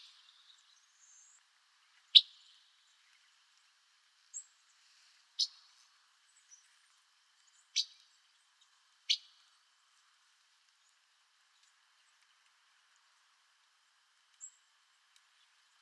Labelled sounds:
Dickcissel (Spiza americana)
- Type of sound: call